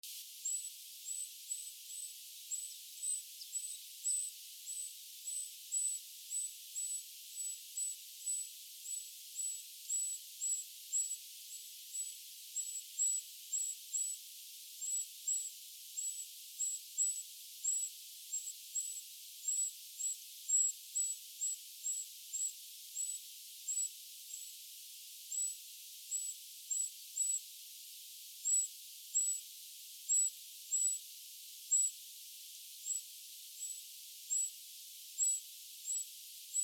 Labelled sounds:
Goldcrest (Regulus regulus)
- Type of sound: call
- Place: augsburg-siebentischwald-ehem. behringer hof, Germany
- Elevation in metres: 500
- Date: 2017-03-27 13:30
- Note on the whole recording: in mixed forest ...sound was trapped -habi: WESTatBUAbush